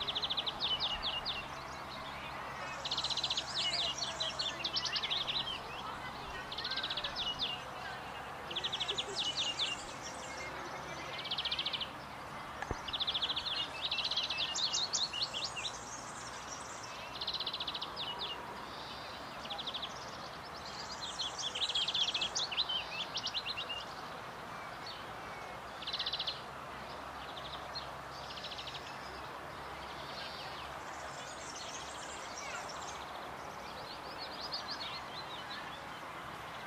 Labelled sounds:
Willow Warbler (Phylloscopus trochilus)
- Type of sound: subsong